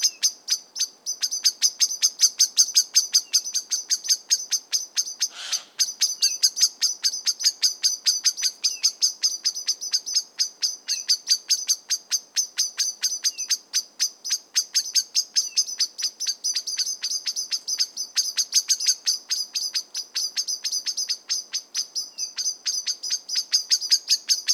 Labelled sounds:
Common Blackbird (Turdus merula)